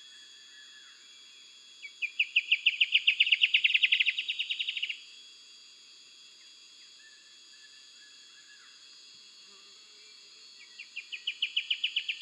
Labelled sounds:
Pygmy Antwren (Myrmotherula brachyura)
- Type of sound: song